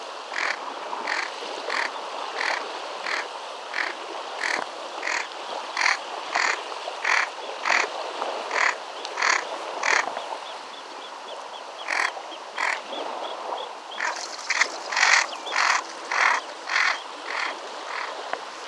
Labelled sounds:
Eurasian Wigeon (Mareca penelope)
- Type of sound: alarm call, call, flight call
- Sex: female
- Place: Northeastern Region, Iceland
- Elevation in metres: 280
- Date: 2018-07-28 22:00